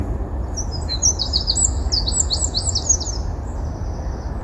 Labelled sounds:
Eurasian Wren (Troglodytes troglodytes)
- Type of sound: song
- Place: Fort 2, Wommelgem, Belgium
- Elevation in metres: 10
- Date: 2021-01-16 10:47